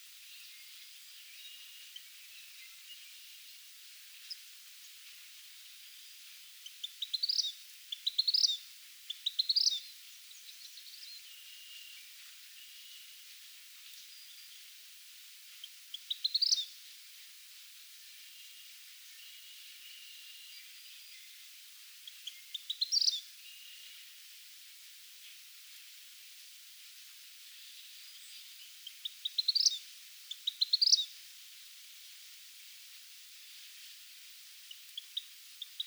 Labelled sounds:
Vermilion Flycatcher (Pyrocephalus obscurus)